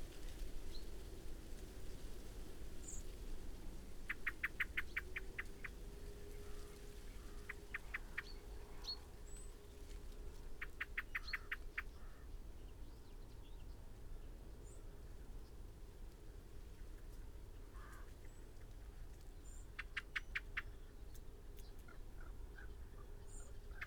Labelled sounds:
Common Blackbird (Turdus merula)
- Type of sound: call